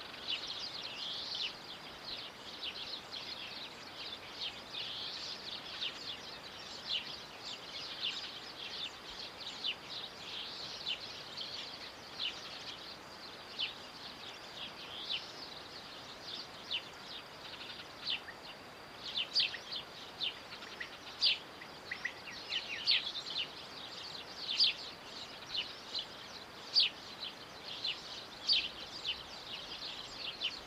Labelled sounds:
Common Quail (Coturnix coturnix)
- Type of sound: song